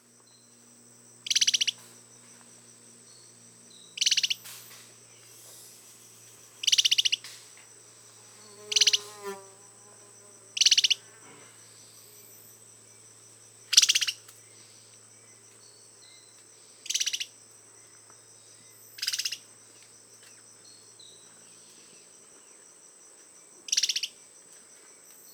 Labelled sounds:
Humaita Antbird (Myrmelastes humaythae)
- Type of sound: call, song
- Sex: male
- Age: adult
- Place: Humaitá, Amazonas, Brazil
- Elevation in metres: 60
- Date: 2023-09-28 06:30